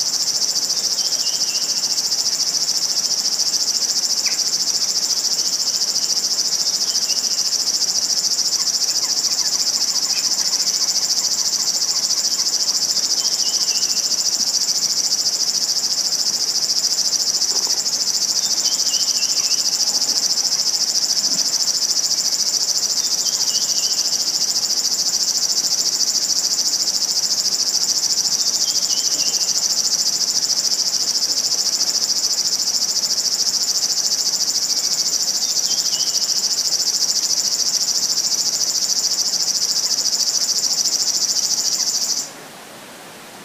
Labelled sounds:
River Warbler (Locustella fluviatilis)
- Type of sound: song